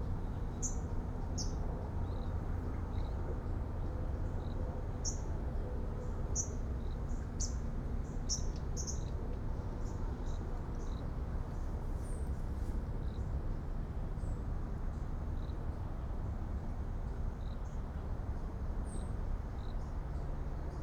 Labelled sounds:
Arctic Warbler (Phylloscopus borealis)
- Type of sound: call